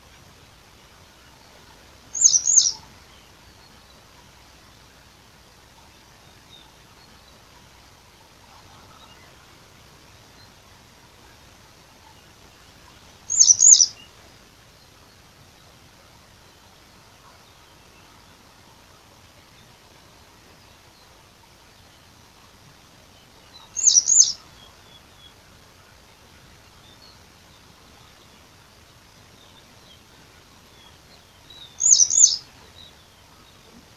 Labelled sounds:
Western Yellow Wagtail (Motacilla flava)
- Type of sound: song